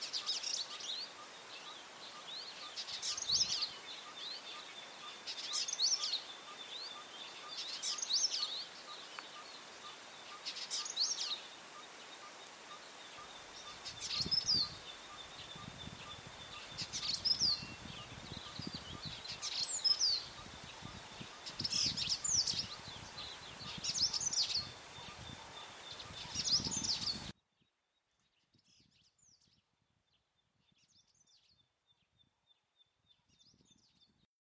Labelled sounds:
Village Indigobird (Vidua chalybeata)
- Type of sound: song